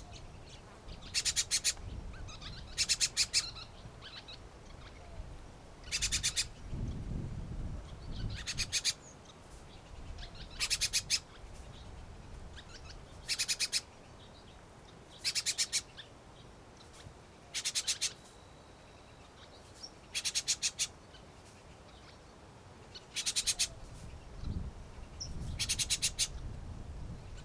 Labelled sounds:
Bullock's Oriole (Icterus bullockii)
- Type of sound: begging call